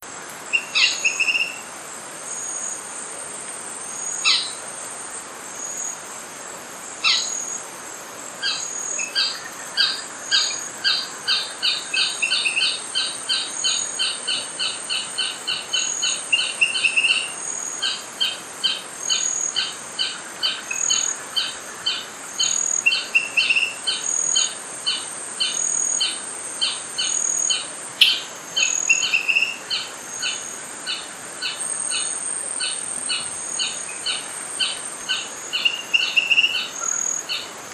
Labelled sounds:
Saffron-crested Tyrant-Manakin (Neopelma chrysocephalum)
- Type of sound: song
- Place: Presidente Figueiredo, Amazonas, Brazil
- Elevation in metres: 150
- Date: 2019-08-02 10:38
- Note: Estrato baixo, próximo a um igarapé em uma decida íngreme. Parece um Furnariidae. O canto me lembrou o Syndactyla dimidiata. Low stratum next to a stream on a steep descent. It looks like a Furnariidae. The song reminded me of Syndactyla dimidiata